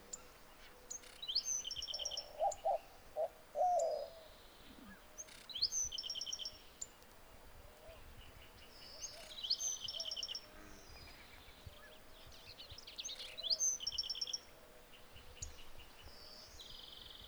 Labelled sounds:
Black-throated Sparrow (Amphispiza bilineata)
- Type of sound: song